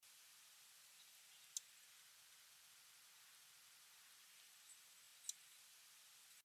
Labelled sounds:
LeConte's Sparrow (Ammospiza leconteii)
- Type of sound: call
- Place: Lower Moreland (near Huntingdon Valley), Montgomery, Pennsylvania, United States
- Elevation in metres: 40
- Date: 2017-11-04 12:30